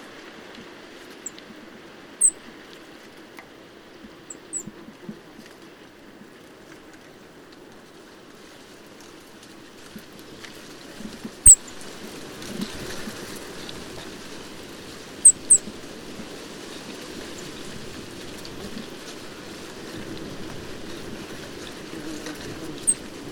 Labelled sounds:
Pardusco (Nephelornis oneilli)
- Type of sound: call